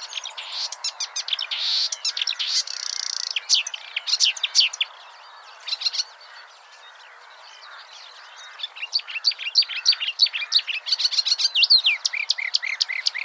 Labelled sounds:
Marsh Warbler (Acrocephalus palustris)
- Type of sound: song